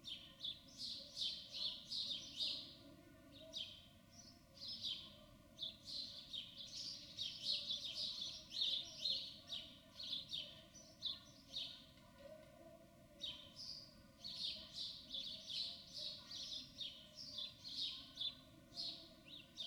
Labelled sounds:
House Sparrow (Passer domesticus)